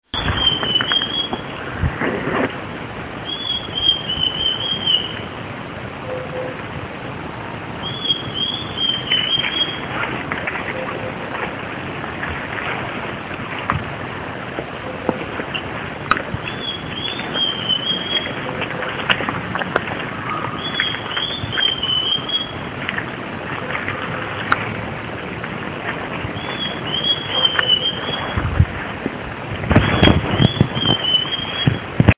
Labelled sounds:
Pale Blue Flycatcher (Cyornis unicolor)
- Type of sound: call
- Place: Cangar-Tahura Raden Soerjo, East Java, Indonesia
- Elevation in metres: 1630
- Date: 2013-06-05 10:14
- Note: The forest is quite pristine with dense canopy; the weather was not very sunny; lots of Kukrup trees (Engelhardia spicata)